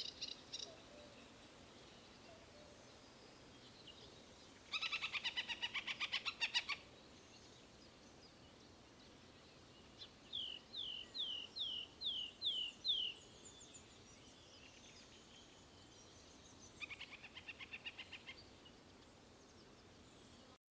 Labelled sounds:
Hen Harrier (Circus cyaneus)